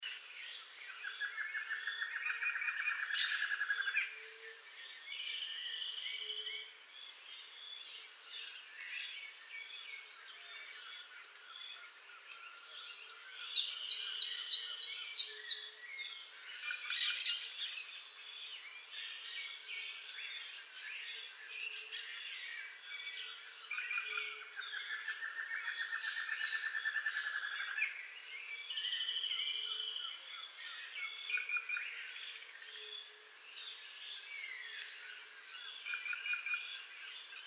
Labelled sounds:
Barred Antshrike (Thamnophilus doliatus)
- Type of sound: song
- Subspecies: intermedius
- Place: Paval, Chiapas, Mexico
- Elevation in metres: 500
- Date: 2015-03-29 06:54